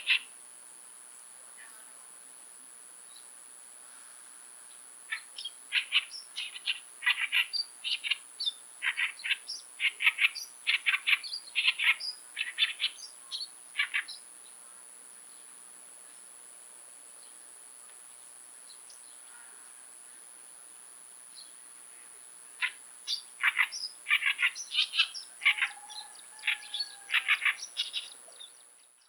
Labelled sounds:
Oriental Reed Warbler (Acrocephalus orientalis)
- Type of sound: song